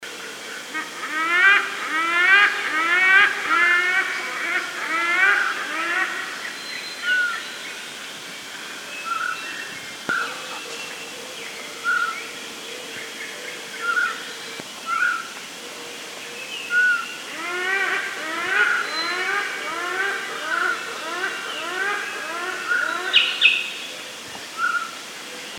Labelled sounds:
Black-and-white-casqued Hornbill (Bycanistes subcylindricus)
- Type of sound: song
- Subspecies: subquadratus
- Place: Zimmerman Plot, Kakamega Forest, Kenya
- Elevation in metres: 1600
- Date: 2018-11-23 06:34